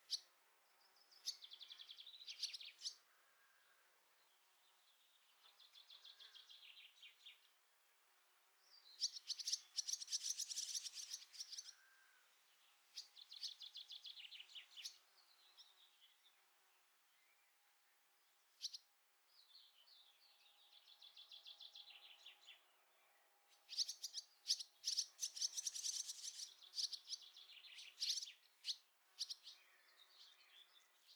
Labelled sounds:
Barn Swallow (Hirundo rustica)
- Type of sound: begging call